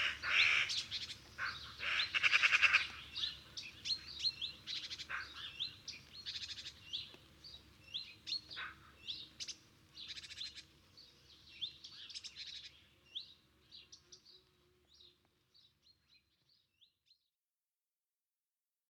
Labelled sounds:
Eurasian Magpie (Pica pica)
- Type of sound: alarm call